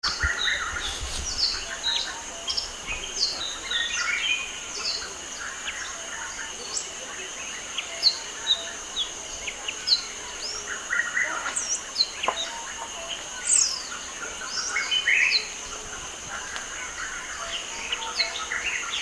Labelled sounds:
Superb Sunbird (Cinnyris superbus)
- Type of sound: song
- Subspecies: superbus
- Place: Mankon Sacred Forest, Mankon, Cameroon
- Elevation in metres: 1300
- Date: 2012-04-03 10:30